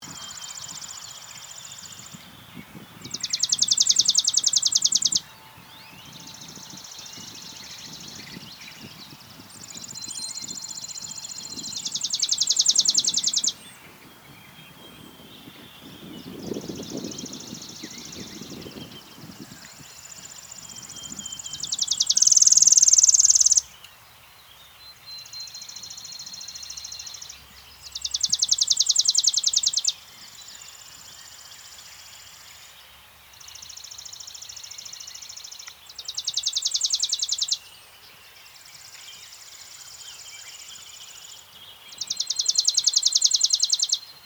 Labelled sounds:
Chipping Sparrow (Spizella passerina)
- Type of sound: song
- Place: Tama (near Burlington), Des Moines, Iowa, United States
- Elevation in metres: 220
- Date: 2019-04-16 10:30
- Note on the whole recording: Same 3 individuals as XC467078, but in this recording the background individual from the first one is now in the foreground. This bird has a slightly slower song than the other two and at about 0:21 does an interesting song phrase that starts slow and then abruptly transitions into a very fast trill